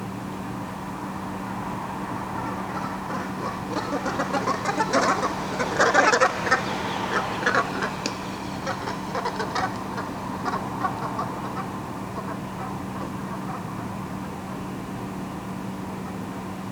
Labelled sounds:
Brant Goose (Branta bernicla)
- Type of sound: nocturnal flight call
- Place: Skanörs södra stadspark, Vellinge Municipality, Skåne län, Sweden
- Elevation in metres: 0
- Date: 2020-09-20 00:27
- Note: Low and close migrating flock